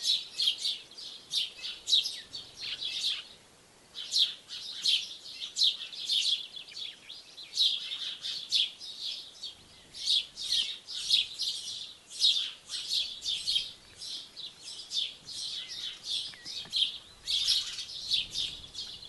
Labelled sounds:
House Sparrow (Passer domesticus)